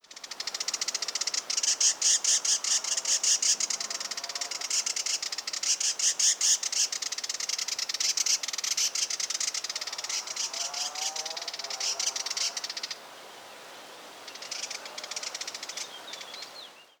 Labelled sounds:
Sardinian Warbler (Curruca melanocephala)
- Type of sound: alarm call
- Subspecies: melanocephala
- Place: Cagnac-les-Mines, Tarn, Occitanie, France
- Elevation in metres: 320
- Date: 2017-04-01 13:40